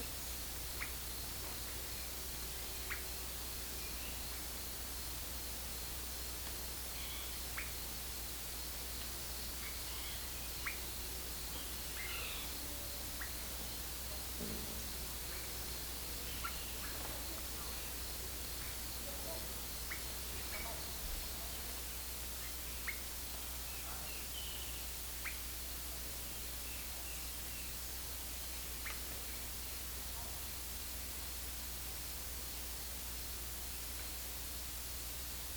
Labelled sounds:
Swainson's Thrush (Catharus ustulatus)